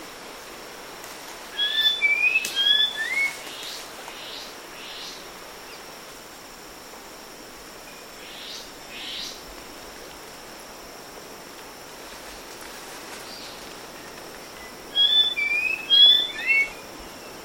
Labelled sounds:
Long-tailed Fantail (Rhipidura opistherythra)
- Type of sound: song
- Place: Yamdena, West Maluku Tenggara, Maluku, Indonesia
- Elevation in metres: 90
- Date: 2014-10-19 15:30